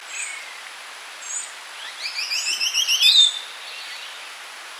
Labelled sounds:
Cinereous Becard (Pachyramphus rufus)
- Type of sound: call
- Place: Kourou, Guatemala, French Guiana
- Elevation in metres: 10
- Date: 2018-11-20 11:00